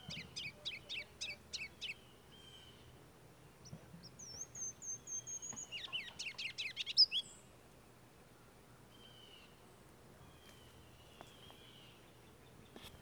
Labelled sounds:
Ruby-crowned Kinglet (Corthylio calendula)